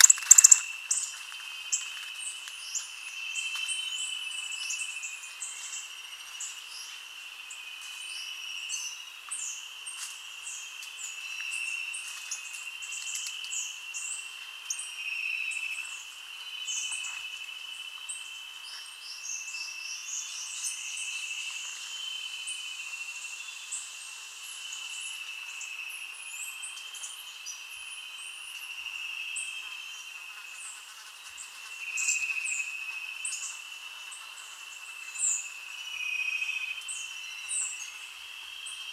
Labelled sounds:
Santa Marta Mountain Tanager (Anisognathus melanogenys)
- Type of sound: call